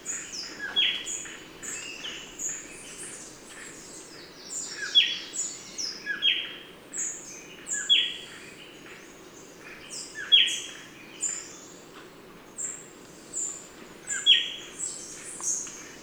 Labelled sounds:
Horned Guan (Oreophasis derbianus)